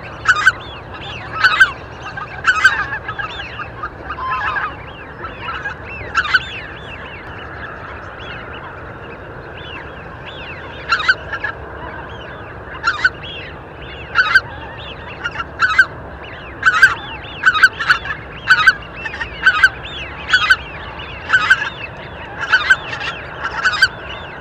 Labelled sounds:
Greater White-fronted Goose (Anser albifrons)
- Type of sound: call